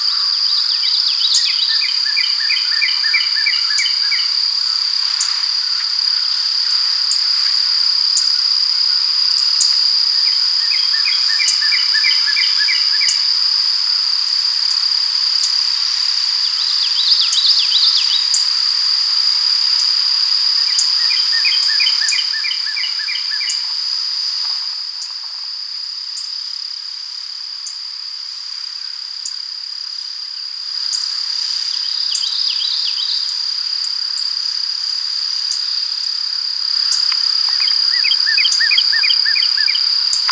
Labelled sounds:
Northern Cardinal (Cardinalis cardinalis)
- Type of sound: song